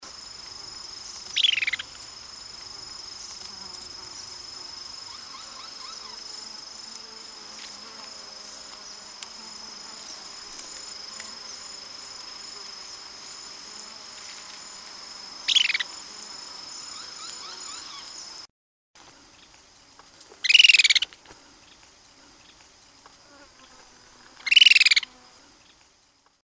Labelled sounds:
Tawny-crowned Pygmy Tyrant (Euscarthmus meloryphus)
- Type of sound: call
- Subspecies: meloryphus
- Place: Boa Nova, BA - dry forest, Brazil
- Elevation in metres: 740
- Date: 2002-07-25 09:35
- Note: Open area near dry forest. Single bird in bushes beside track. Natural and after playback